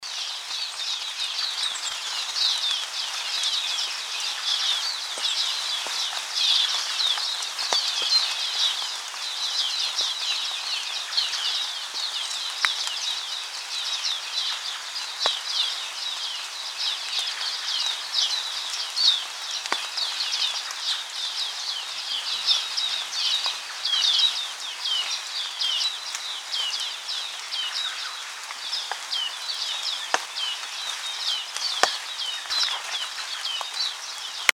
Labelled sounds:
Kolombangara White-eye (Zosterops murphyi)
- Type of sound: call
- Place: Camp Professor, Kolombangara New Georgia Group, Western Province, Solomon Islands
- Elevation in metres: 1050
- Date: 2015-09-07 07:07